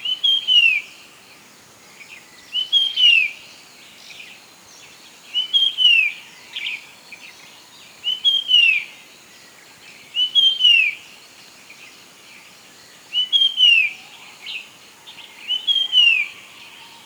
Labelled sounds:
Puff-throated Babbler (Pellorneum ruficeps)
- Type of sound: song